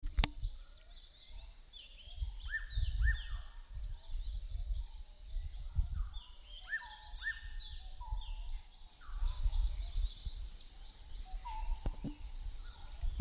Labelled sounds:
Hooded Pitta (Pitta sordida)
- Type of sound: call
- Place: Pathari Forest Range, Haridwar, Uttarakhand, India
- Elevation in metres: 400
- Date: 2017-06-09 08:30